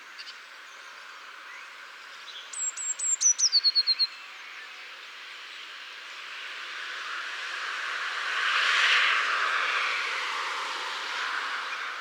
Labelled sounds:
Eurasian Blue Tit (Cyanistes caeruleus)
- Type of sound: song